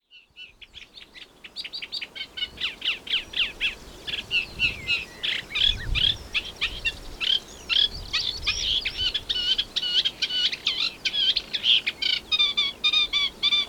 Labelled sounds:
Eurasian Reed Warbler (Acrocephalus scirpaceus)
- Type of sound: song
- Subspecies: scirpaceus
- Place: Kilnsea, East Riding of Yorkshire, England, United Kingdom
- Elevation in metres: 0
- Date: 2021-06-21 10:30